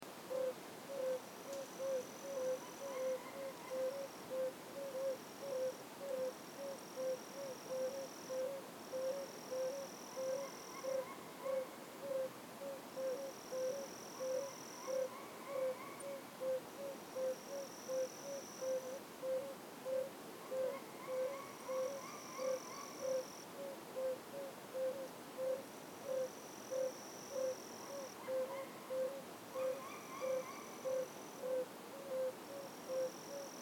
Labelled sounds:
Tawny Owl (Strix aluco)
- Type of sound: alarm call
- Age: adult
- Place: Gemeinde Schlins (near Schlins), Feldkirch, Vorarlberg, Austria
- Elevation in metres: 550
- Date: 2017-06-08 22:00
- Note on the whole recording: also calling Bombina variegata and Pteronemobius heydenii